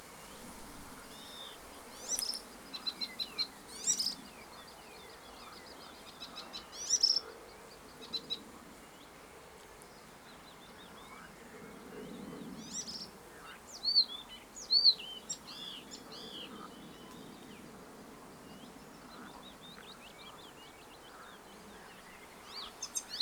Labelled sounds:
Icterine Warbler (Hippolais icterina)
- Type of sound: song
- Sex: male
- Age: adult
- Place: Amsterdam, Government of Amsterdam, North Holland, Netherlands
- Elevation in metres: 0
- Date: 2023-05-30 08:30